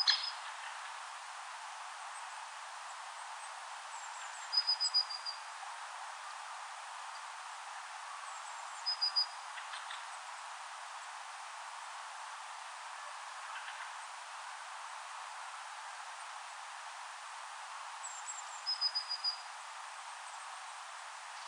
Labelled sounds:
Eurasian Blue Tit (Cyanistes caeruleus)
- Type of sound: call